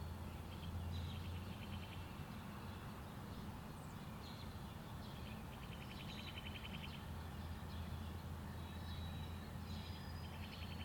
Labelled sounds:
Northern Cardinal (Cardinalis cardinalis)
- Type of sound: dawn song
- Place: Rahway, Union County, New Jersey, United States
- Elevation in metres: 10
- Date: 2021-04-14 04:00